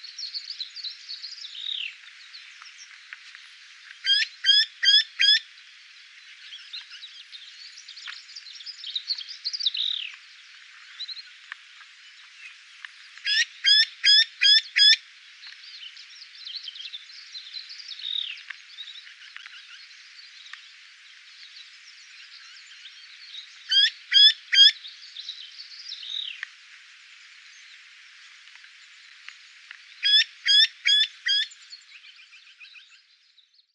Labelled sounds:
Red-throated Wryneck (Jynx ruficollis)
- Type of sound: song